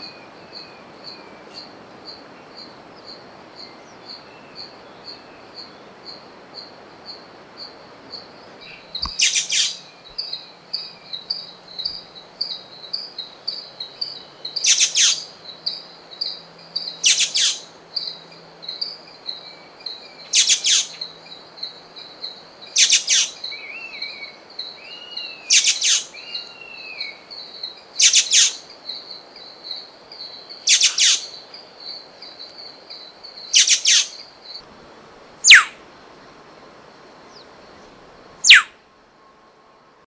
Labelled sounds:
Pollen's Vanga (Xenopirostris polleni)